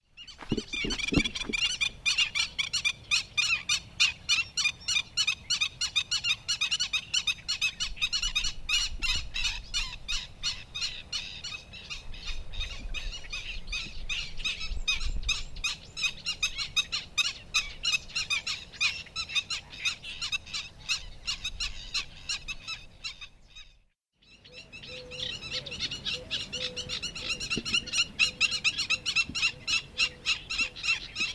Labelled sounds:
Black-winged Stilt (Himantopus himantopus)
- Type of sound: alarm call, call
- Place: Al Wathba Wetland Reserve, United Arab Emirates
- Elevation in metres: 20
- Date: 2018-05-05 18:30
- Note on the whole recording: Pair with young nearby mobbing recordist both in flight and whilst giving agitated 'broken wing' display